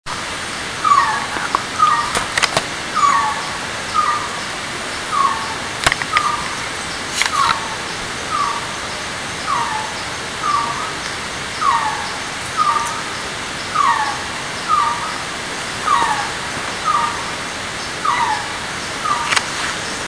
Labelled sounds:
Resplendent Quetzal (Pharomachrus mocinno)
- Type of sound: song
- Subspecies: mocinno
- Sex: male
- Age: juvenile
- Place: Parque Regional Municipal (Astillero De San Marcos), San Marcos, Guatemala
- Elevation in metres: 2700
- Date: 2017-03-18 11:10